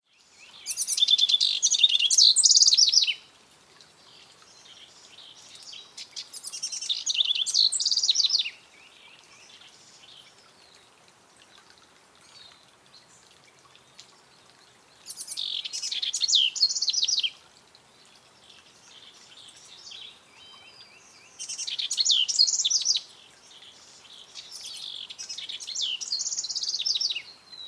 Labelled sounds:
House Wren (Troglodytes aedon)
- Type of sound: song
- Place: Mount Diablo SP, Clayton, Contra Costa County, California, United States
- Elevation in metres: 200
- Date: 2020-04-23 11:00
- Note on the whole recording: Oak woodland at the edge of Back Creek. Singing while slowly getting higher in the oak branches. Variations of notes in songs noted. Normalized in Audacity